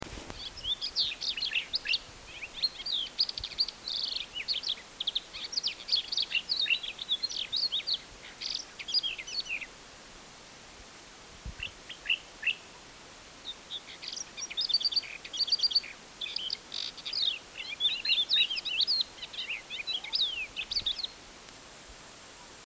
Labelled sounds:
Crested Lark (Galerida cristata)
- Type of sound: song
- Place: Tafraoute, Anti-Atlas, Morocco
- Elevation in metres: 1050
- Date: 2009-02-17 09:00